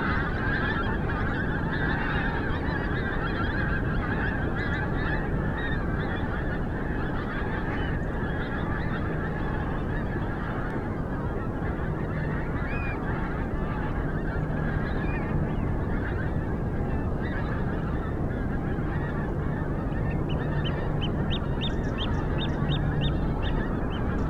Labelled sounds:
Pink-footed Goose (Anser brachyrhynchus)